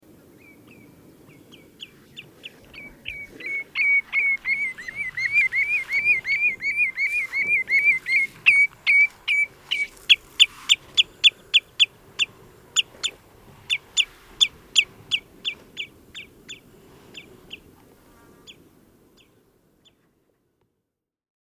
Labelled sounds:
Common Redshank (Tringa totanus)
- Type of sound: song
- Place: Folldal kommune, Innlandet, Norway
- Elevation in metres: 1000
- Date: 2021-06-09 14:43